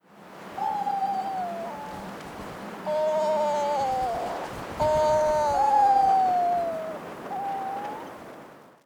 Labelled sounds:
Zino's Petrel (Pterodroma madeira)
- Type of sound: call
- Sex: female, male
- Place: Pico do Arieiro, Madeira, Portugal
- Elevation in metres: 1700
- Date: 2016-05-03 23:10